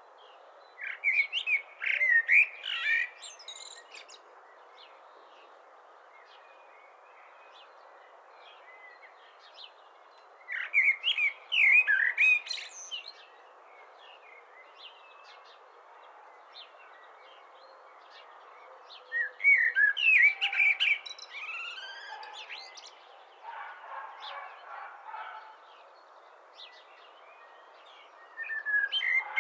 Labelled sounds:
Common Blackbird (Turdus merula)
- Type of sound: song